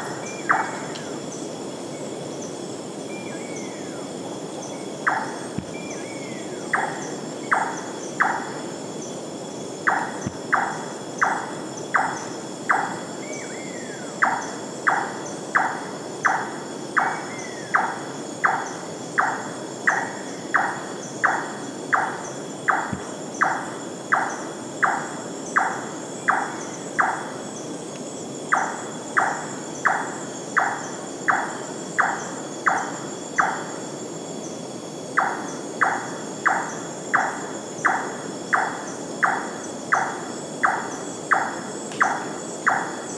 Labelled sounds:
Large-tailed Nightjar (Caprimulgus macrurus)
- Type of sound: song